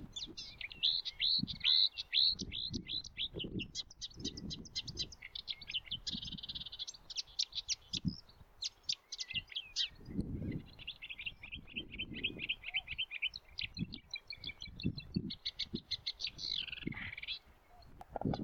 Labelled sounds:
Marsh Warbler (Acrocephalus palustris)
- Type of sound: song